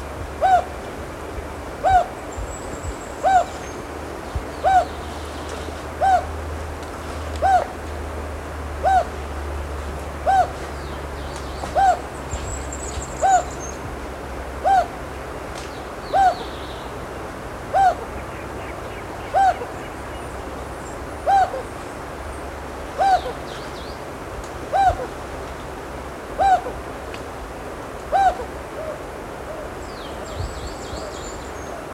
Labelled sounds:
Jocotoco Antpitta (Grallaria ridgelyi)
- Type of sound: song